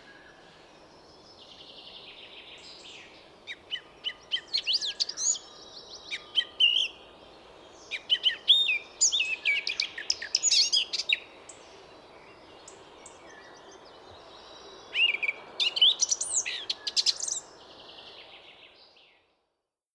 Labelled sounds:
Eurasian Blackcap (Sylvia atricapilla)
- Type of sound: song